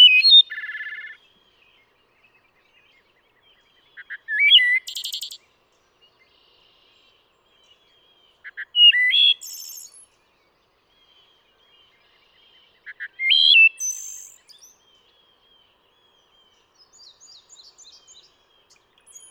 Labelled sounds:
Wood Thrush (Hylocichla mustelina)
- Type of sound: song